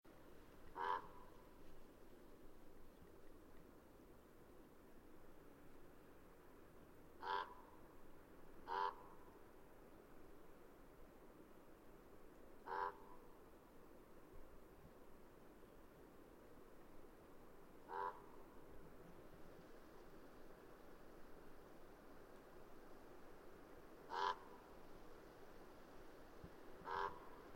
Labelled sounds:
Northern Raven (Corvus corax)
- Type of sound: gronk
- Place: Corral Pass, Pierce County, Washington, United States
- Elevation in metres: 1600
- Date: 2009-09-21 17:50